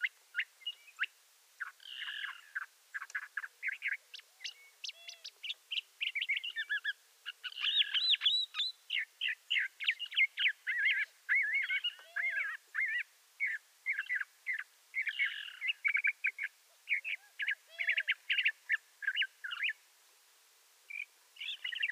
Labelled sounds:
Northern Mockingbird (Mimus polyglottos)
- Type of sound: song